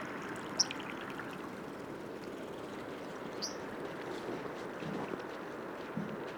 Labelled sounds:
White-throated Dipper (Cinclus cinclus)
- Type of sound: flight call
- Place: Obergoms VS, Goms, Wallis, Switzerland
- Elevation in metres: 1300
- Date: 2016-02-09 09:53
- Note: same bird as XC303351 same bird as XC303352